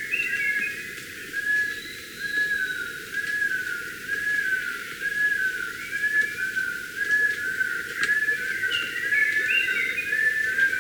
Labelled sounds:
Barred Long-tailed Cuckoo (Cercococcyx montanus)
- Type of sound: song